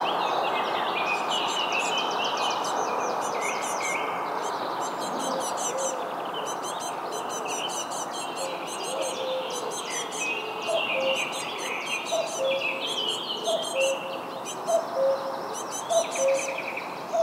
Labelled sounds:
Great Tit (Parus major)
- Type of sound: begging call
- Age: juvenile
- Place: Siebentischwald, Augsburg, Bavarian Swabia, Bavaria, Germany
- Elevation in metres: 500
- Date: 2014-06-02 06:00